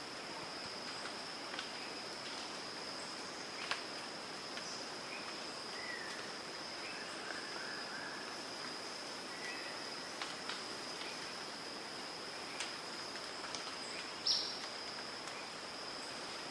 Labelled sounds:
Ornate Flycatcher (Myiotriccus ornatus)
- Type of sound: call